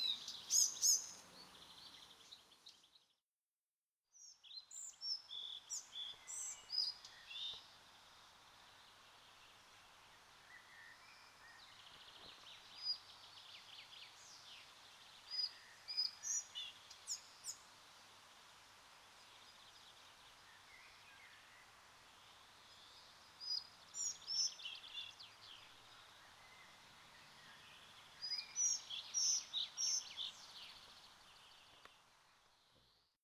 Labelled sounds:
Collared Flycatcher (Ficedula albicollis)